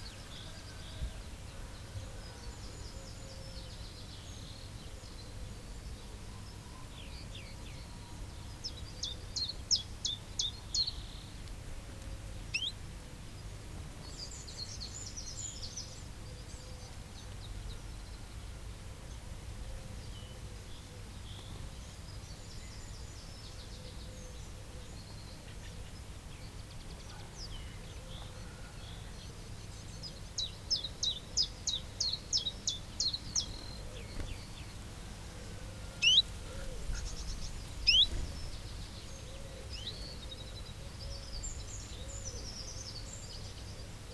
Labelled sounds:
Common Chiffchaff (Phylloscopus collybita)